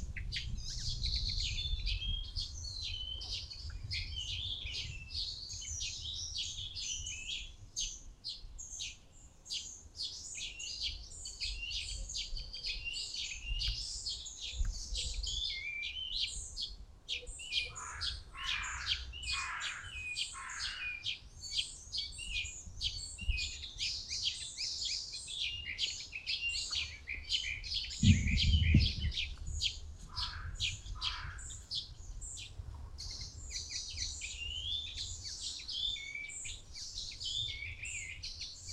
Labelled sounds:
Icterine Warbler (Hippolais icterina)
- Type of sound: song